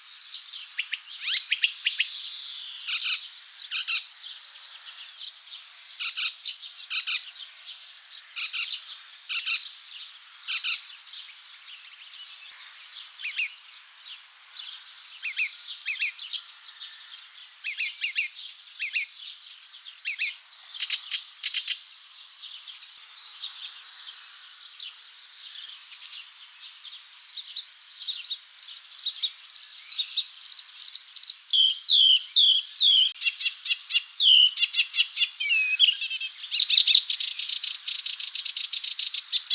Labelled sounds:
Icterine Warbler (Hippolais icterina)